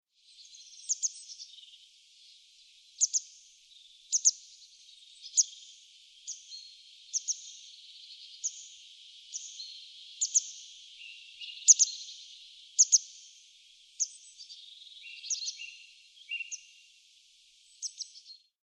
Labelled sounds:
Grey Wagtail (Motacilla cinerea)
- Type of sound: flight call
- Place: Harchies, Henegouwen, Belgium
- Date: 2007-01-07 12:30